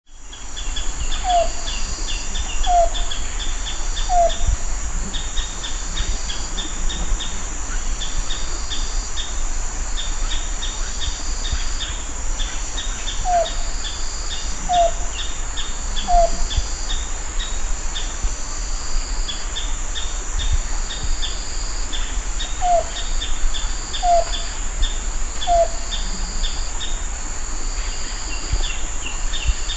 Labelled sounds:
Amazonian Antpitta (Hylopezus berlepschi)
- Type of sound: Song
- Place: Amazonia Lodge, Alto Madre de Dios, Peru
- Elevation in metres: 550
- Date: 2010-08-16 14:35
- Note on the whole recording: After human imitation